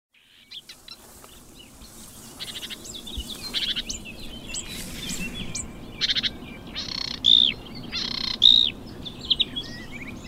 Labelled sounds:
Marsh Warbler (Acrocephalus palustris)
- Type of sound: song
- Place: Sandtorfer Bruch, Mannheim, Karlsruhe, Baden-Württemberg, Germany
- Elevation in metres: 90
- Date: 2017-06-15 08:00